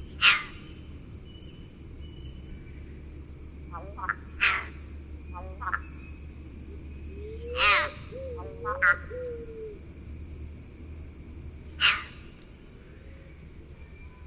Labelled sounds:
Yellow-faced Myna (Mino dumontii)
- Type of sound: call